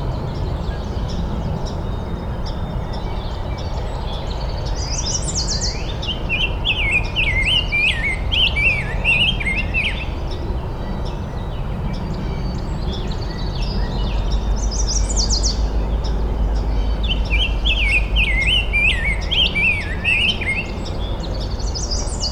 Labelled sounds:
Rose-breasted Grosbeak (Pheucticus ludovicianus)
- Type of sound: song